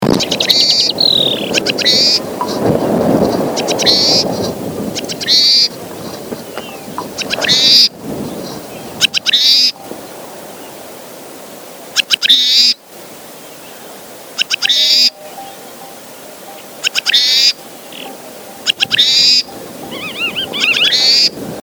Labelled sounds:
Wailing Cisticola (Cisticola lais)
- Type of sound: song
- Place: Lundean's Neck Pass, Barkly East, Eastern Cape, South Africa
- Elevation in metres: 2200
- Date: 2013-11-12 08:00
- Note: male displaying